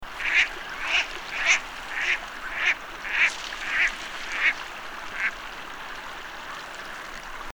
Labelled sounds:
Crested Duck (Lophonetta specularioides)
- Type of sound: call
- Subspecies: alticola
- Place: Lagunas Yauriviri, Ayacucho, Peru
- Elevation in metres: 4520
- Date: 2011-03-29 11:10
- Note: calls from a pair of flushing birds